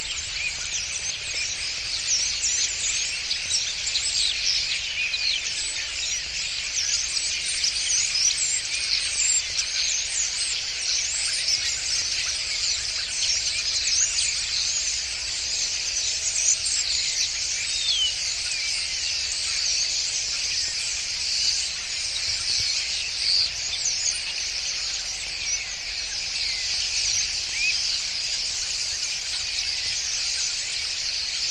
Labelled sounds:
Common Starling (Sturnus vulgaris)
- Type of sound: call, song
- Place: Frankfurt am Main, Darmstadt, Hessen, Germany
- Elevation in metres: 190
- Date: 2018-11-15 10:00